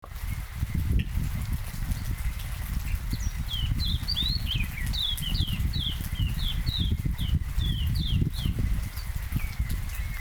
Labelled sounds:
Cape White-eye (Zosterops virens)
- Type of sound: call
- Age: adult
- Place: Ebeneser dam area, Haernertsburg, Limpopo, South Africa
- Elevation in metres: 1300
- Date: 2019-12-10 10:00